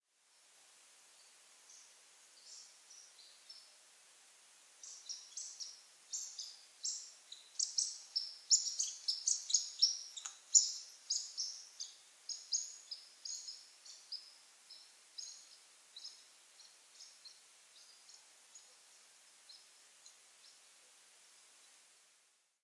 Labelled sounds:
Eurasian Woodcock (Scolopax rusticola)
- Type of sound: flight call
- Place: Gmina Urszulin (near Wólka Wytycka), Włodawa County, Lublin Voivodeship, Poland
- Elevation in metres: 170
- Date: 2024-03-21 18:05